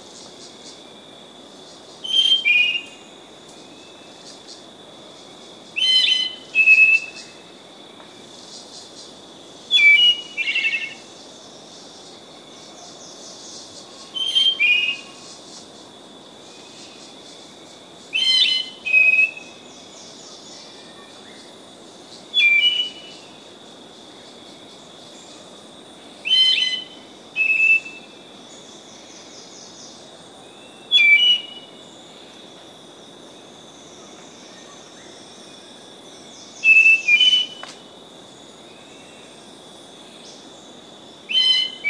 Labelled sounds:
Speckled Nightingale-Thrush (Catharus maculatus)